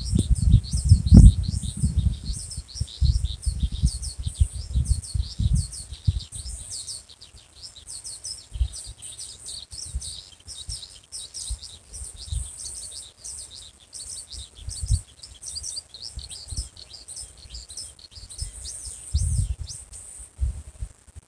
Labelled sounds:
Oriental Skylark (Alauda gulgula)